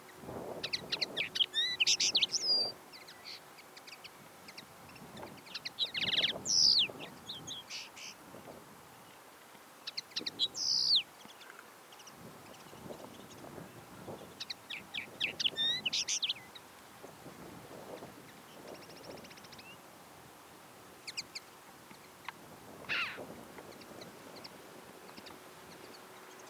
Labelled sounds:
Common Linnet (Linaria cannabina)
- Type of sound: song
- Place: Knockadoon Head, County Cork, Ireland
- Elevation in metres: 40
- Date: 2018-05-29 16:25
- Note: Song from a perched male